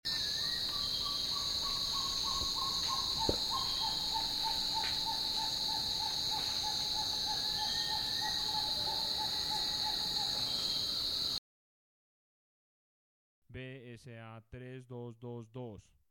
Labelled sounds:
Black-tailed Trogon (Trogon melanurus)
- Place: PNN Chiribiquete, cuñaré, Colombia
- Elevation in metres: 350
- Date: 2000-01-11